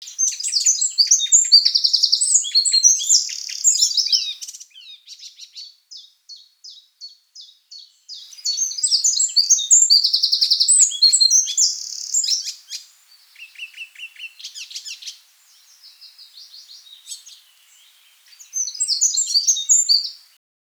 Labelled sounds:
Eurasian Wren (Troglodytes troglodytes)
- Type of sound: song
- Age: adult
- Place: Greune Stee, Borkum, Leer, Lower Saxony, Germany
- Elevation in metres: 0
- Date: 2011-06-26 07:39